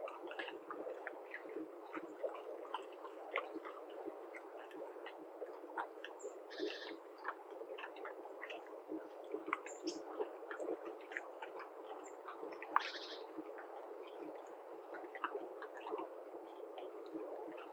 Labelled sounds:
Great Tit (Parus major)
- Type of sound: call